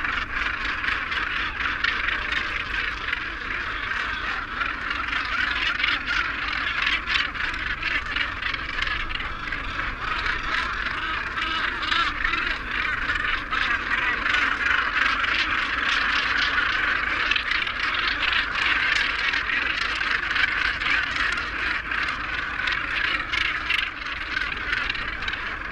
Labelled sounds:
Northern Gannet (Morus bassanus)